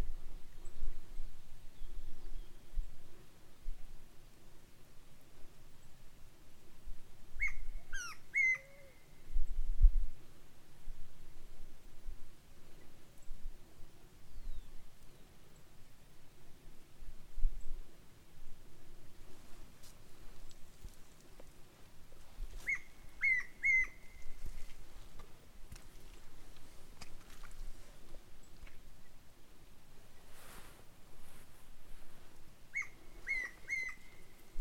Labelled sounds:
Tawny Antpitta (Grallaria quitensis)
- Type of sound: song